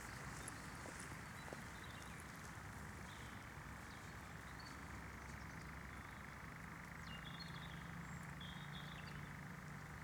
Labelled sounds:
European Nightjar (Caprimulgus europaeus)
- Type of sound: song
- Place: Treekerpunt (near Leusden), Leusden, Utrecht, Netherlands
- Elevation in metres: 13
- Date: 2020-06-02 22:17
- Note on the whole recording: Olympus LS12 with 2 Primo EM172 mics. Recorded at a small heathland area with both pine and deciduous trees (e.g. birch, oak)